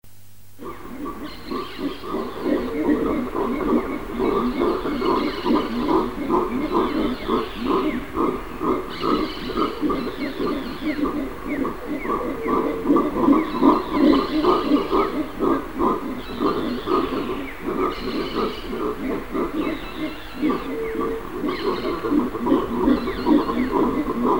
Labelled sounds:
Boat-billed Flycatcher (Megarynchus pitangua)
- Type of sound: song
- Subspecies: pitangua
- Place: Reserva Los Besotes_Vereda Los Besotes (Cerro Los Besotes), municipio Valledupar, Cesar, Colombia
- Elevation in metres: 900
- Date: 2001-05-27 16:00
- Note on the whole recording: Also Alouatta seniculus